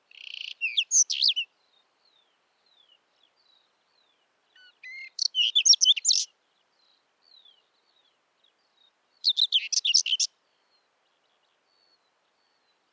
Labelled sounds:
Whinchat (Saxicola rubetra)
- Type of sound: song